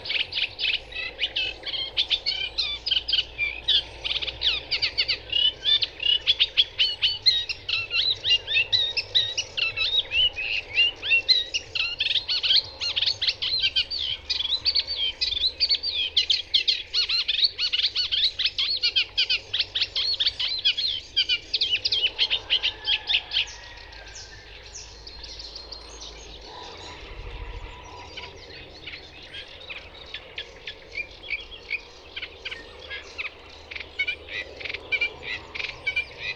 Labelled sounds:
Eurasian Reed Warbler (Acrocephalus scirpaceus)
- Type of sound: song